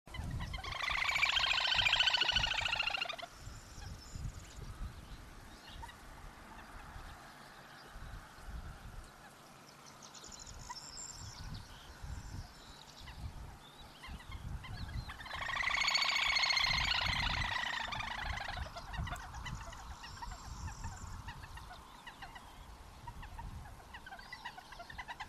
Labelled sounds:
Little Grebe (Tachybaptus ruficollis)
- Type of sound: song
- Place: Doñana, Andalusia, Spain
- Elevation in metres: 0
- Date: 2013-03-28